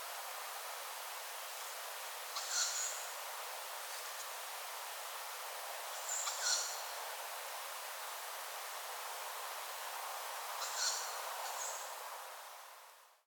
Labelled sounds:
Tawny Owl (Strix aluco)
- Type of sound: begging call